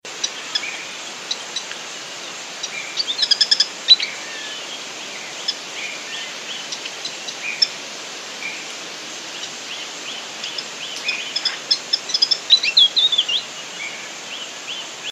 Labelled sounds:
Little Yellow Flycatcher (Erythrocercus holochlorus)
- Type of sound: call, song
- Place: Arabuko-Sokoke Forest, Kenya
- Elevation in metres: 60
- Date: 2009-07-02